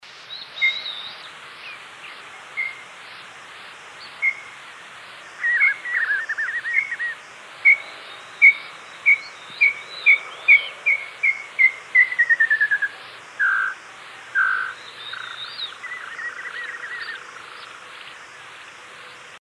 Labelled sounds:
Small-billed Tinamou (Crypturellus parvirostris)
- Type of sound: song
- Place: Santa Maria da Boa Vista, Pernambuco, Brazil
- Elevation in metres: 370
- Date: 1998-02-04 7:10
- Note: DCB 214-8, male song